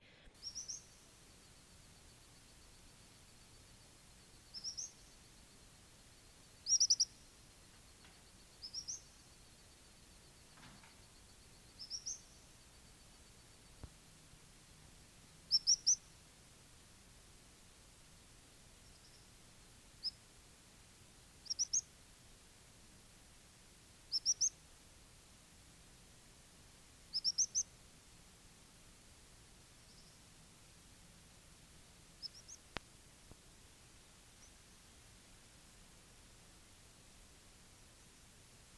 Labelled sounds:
Tropical Kingbird (Tyrannus melancholicus)
- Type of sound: song
- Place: Nariño, Pasto, Reserva Natural La Planada, Al sur de Ricaurte, Colombia
- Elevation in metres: 1800
- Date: 1992-06-21